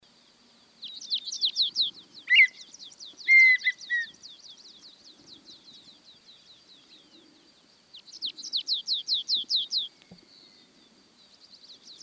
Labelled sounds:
Red-winged Tinamou (Rhynchotus rufescens)
- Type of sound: song
- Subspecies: rufescens
- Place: Parque Nacional Serra da Canastra, São Roque de Minas, MG, Brazil
- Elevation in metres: 1350
- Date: 2002-10-31 06:02
- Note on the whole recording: Cerrado with scattered bushes near source of Rio São Francisco